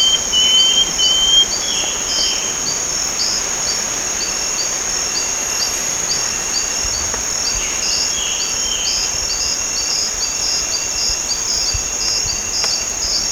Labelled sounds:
Banded Antbird (Dichrozona cincta)
- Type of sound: song